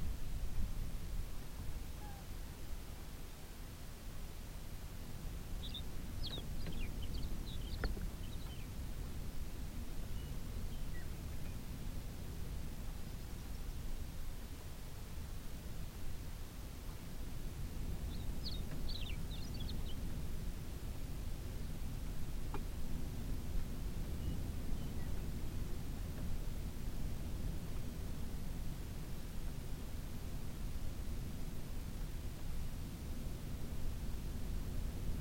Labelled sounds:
Thick-billed Longspur (Rhynchophanes mccownii)
- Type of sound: song
- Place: Galata, Toole County, Montana, United States
- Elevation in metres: 950
- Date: 2016-04-17 14:56